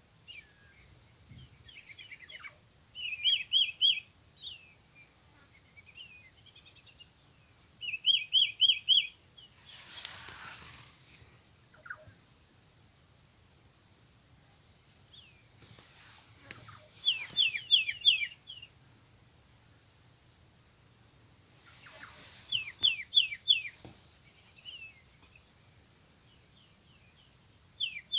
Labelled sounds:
Broad-billed Flycatcher (Myiagra ruficollis)
- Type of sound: song